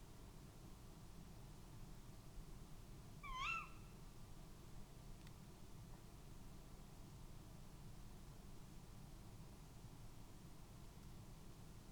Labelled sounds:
Tawny Owl (Strix aluco)